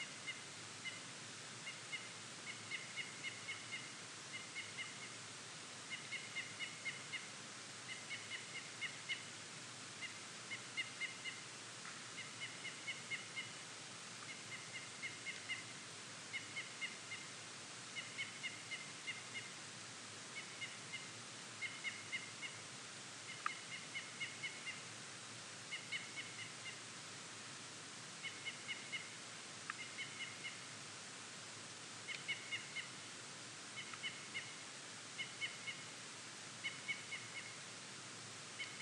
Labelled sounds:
Red Crossbill (Loxia curvirostra)
- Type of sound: excitement call